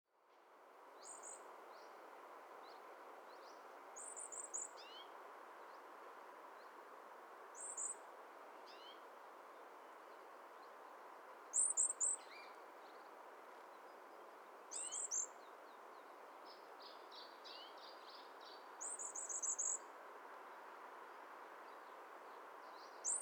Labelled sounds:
Goldcrest (Regulus regulus)
- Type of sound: call
- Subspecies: teneriffae
- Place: Los Lajas, Tenerife, Canarias, Spain
- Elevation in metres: 2000
- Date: 2016-12-28 08:14